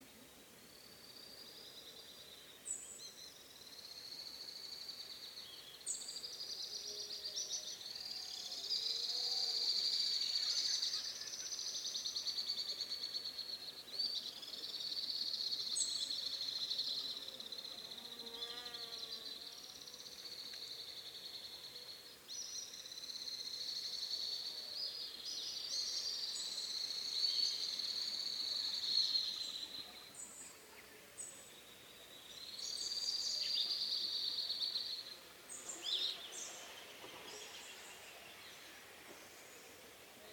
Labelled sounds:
Alpine Swift (Tachymarptis melba)
- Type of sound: alarm call, flight call
- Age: adult
- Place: Valle del Guadiato (near Obejo), Córdoba, Andalucía, Spain
- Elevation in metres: 400
- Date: 2022-10-05
- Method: in the hand
- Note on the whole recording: en este gran peñón que destaca en un mosaico de olivar de sierra y monte mediterráneo anida todos los años una colonia de unas 30 parejas de vencejo real cuyas evoluciones se pueden observar al anochecer. emiten llamadas de alarma a causa de una familia de búho real que también cría allí